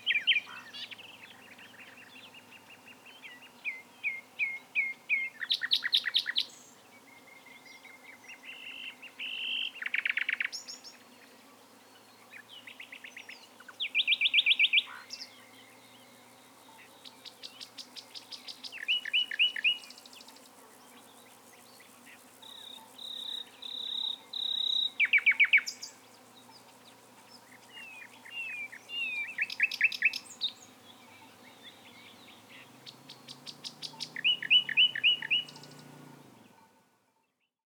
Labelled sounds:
Common Nightingale (Luscinia megarhynchos)
- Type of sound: song